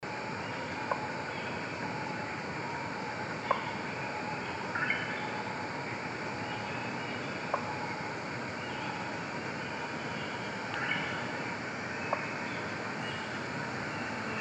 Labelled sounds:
Red-billed Malkoha (Zanclostomus javanicus)
- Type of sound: song
- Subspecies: pallidus
- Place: Bakalalan-Bario Rd, Sarawak, Indonesia
- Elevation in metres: 1200
- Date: 2014-04-15 15:11
- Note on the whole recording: One of a pair including XC208039, and perhaps the same bird